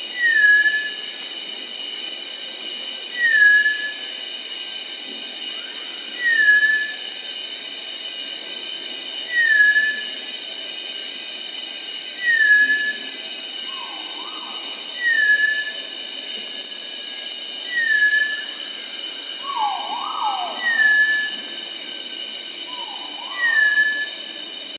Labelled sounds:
Rufous-tailed Shama (Copsychus pyrropygus)
- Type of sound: call